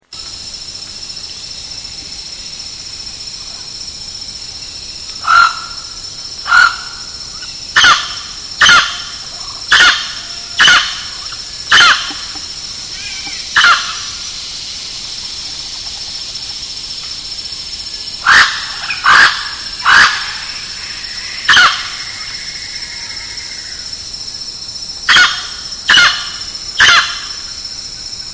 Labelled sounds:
Southern Mealy Amazon (Amazona farinosa)
- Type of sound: song
- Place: Sachavacayoc Lodge, Tambopata, Peru
- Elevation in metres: 270
- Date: 2003-09-27 15:00